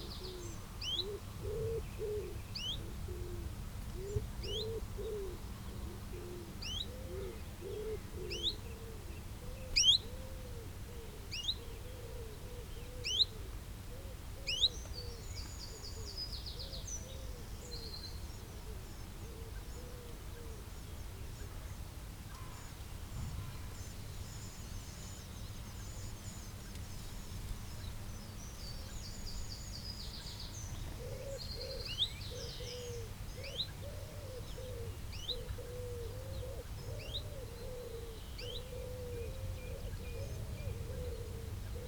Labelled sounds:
Common Chiffchaff (Phylloscopus collybita)
- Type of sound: call